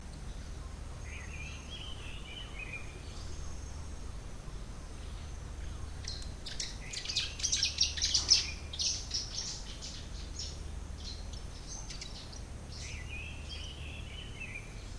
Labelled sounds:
Streaked Fantail (Rhipidura verreauxi)
- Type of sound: alarm call
- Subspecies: layardi
- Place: Nakobelevu, Fiji
- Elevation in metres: 300
- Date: 2010-09-18